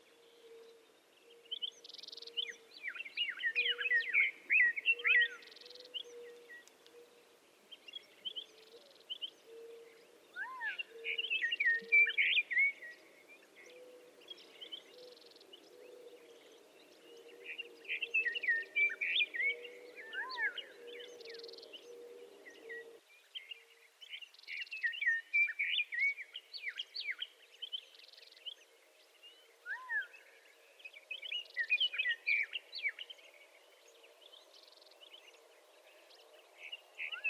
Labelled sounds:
Scott's Oriole (Icterus parisorum)
- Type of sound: dawn song